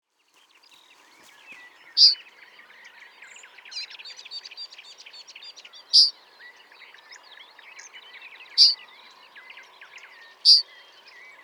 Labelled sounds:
Yellowhammer (Emberiza citrinella)
- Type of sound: call, flight call
- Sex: male
- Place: Skogsby, Mörbylånga Municipality, Kalmar län, Sweden
- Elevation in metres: 40
- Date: 2022-05-22 20:00
- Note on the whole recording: 0:42 seconds before liftup